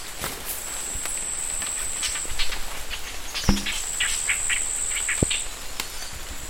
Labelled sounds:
Stripe-backed Wren (Campylorhynchus nuchalis)
- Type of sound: song
- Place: Santuario de fauna y flora los Colorados, San Juán Nepomuceno, Bolívar, Colombia
- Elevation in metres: 260
- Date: 2017-08-06 06:30
- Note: same small familiar group as XC382480